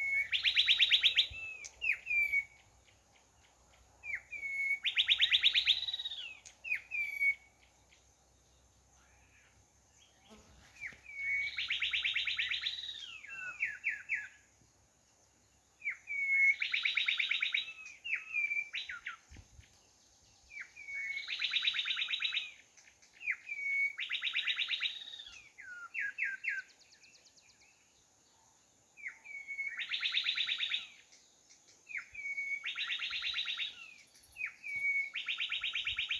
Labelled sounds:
Grey-capped Warbler (Eminia lepida)
- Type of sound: song